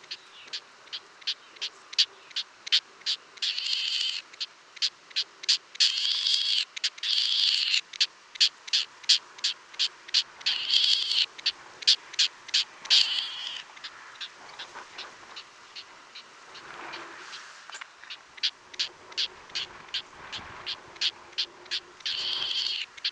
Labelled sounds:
Latham's Snipe (Gallinago hardwickii)
- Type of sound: song